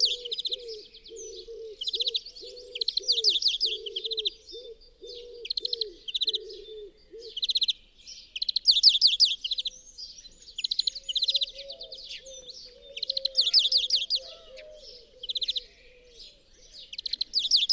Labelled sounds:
European Greenfinch (Chloris chloris)